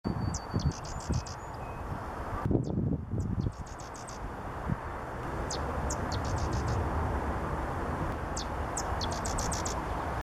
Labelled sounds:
Sedge Wren (Cistothorus stellaris)
- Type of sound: song
- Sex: male
- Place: Calgary- Confluence Park, Canada
- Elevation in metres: 1100
- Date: 2018-07-20 12:45
- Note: Male from a bridge over the creek